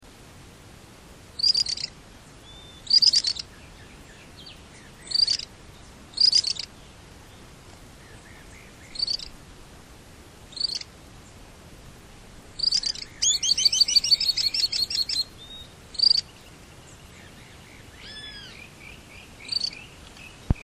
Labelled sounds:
Southern Beardless Tyrannulet (Camptostoma obsoletum)
- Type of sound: call, song
- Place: Trilha da Figueira, Tavares, Rio Grande do Sul, Brazil
- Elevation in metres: 10
- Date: 2011-09-20 17:00